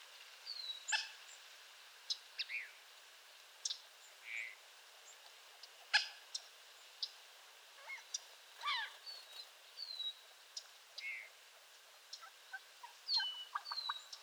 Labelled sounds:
Cooper's Hawk (Accipiter cooperii)
- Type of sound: call